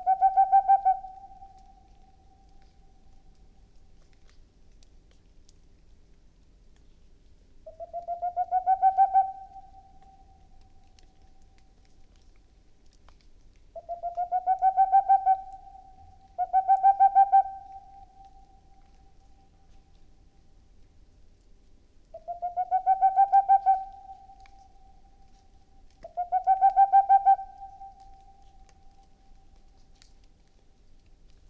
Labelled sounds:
Boreal Owl (Aegolius funereus)
- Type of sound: song